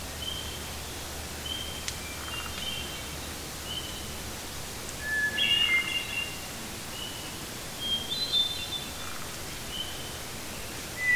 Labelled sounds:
Hermit Thrush (Catharus guttatus)
- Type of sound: dawn song, song
- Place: Ezra Smith Conservation Area boardwalk, Mount Vernon, Kennebec County, Maine, United States
- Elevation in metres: 110
- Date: 2021-06-11 04:09
- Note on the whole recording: At least three thrushes singing at dawn. Recorded in a bog with a Wildlife Acoustics Song Meter Mini attached near the base of a small spruce. I was not present at the time of the recording. Edits: DC offset removed and normalized to -3 dB. Brief calls from an Indian Peafowl at a private zoo about 1 km to the south are also audible